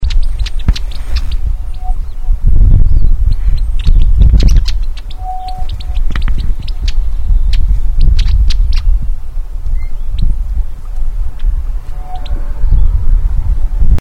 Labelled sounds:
White-throated Tyrannulet (Mecocerculus leucophrys)
- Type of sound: call
- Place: Soata (Reserva de Aves para Amazilia castaneiventris y Macroagelaius), Colombia
- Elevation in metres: 2300
- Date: 2012-02-08 08:21